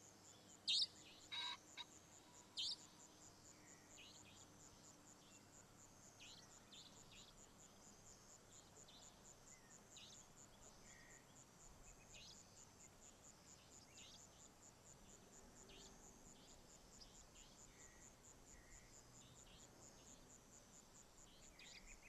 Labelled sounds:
Savanna Nightjar (Caprimulgus affinis)
- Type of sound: song